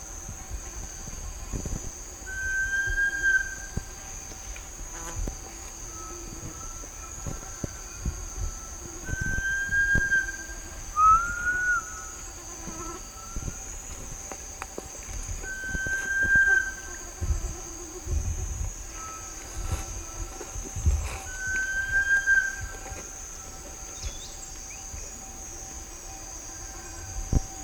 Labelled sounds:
Cinereous Tinamou (Crypturellus cinereus)
- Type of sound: call
- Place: La Macarena, Meta, Colombia
- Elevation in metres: 280
- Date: 2013-10-02 06:30